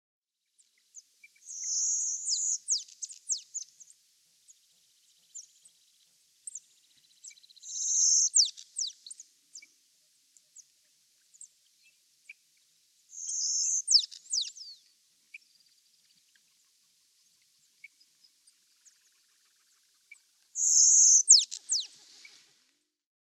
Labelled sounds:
Ash-breasted Sierra Finch (Geospizopsis plebejus)
- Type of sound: song
- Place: Laguna near Lagunillas, Jujuy, Argentina
- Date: 2013-10-18 08:00